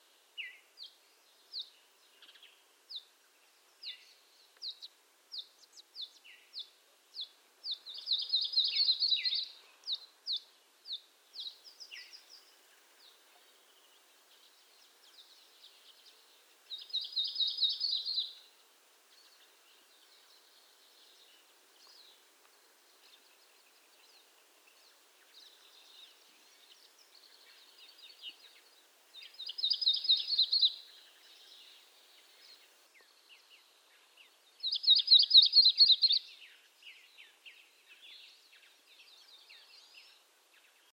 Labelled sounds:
Western Bluebird (Sialia mexicana)
- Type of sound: call